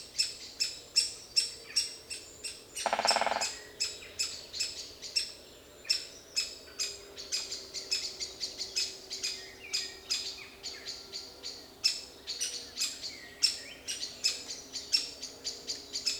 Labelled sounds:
Great Spotted Woodpecker (Dendrocopos major)